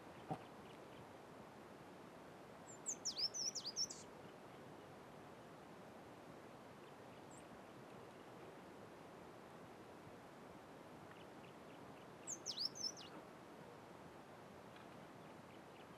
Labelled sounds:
Fairy Flycatcher (Stenostira scita)
- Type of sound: song